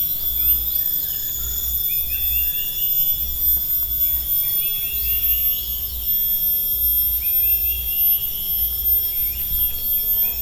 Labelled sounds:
Square-tailed Drongo-Cuckoo (Surniculus lugubris)
- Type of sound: song